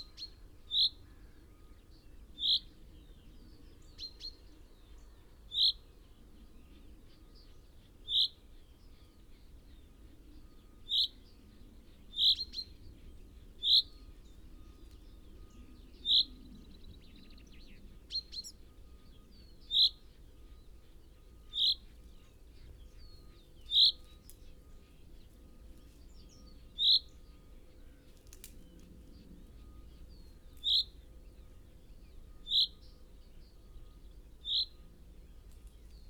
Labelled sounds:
Common Chaffinch (Fringilla coelebs)